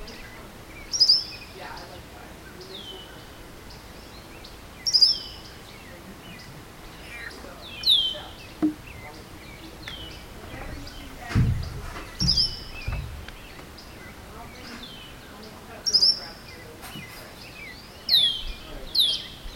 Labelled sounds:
Red-winged Blackbird (Agelaius phoeniceus)